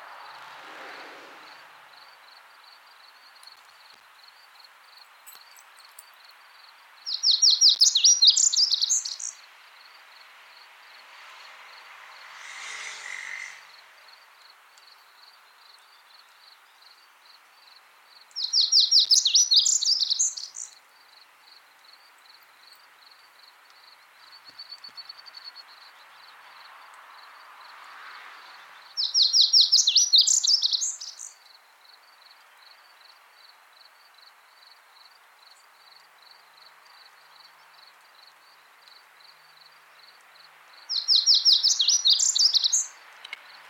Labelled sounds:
Lazuli Bunting (Passerina amoena)
- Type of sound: song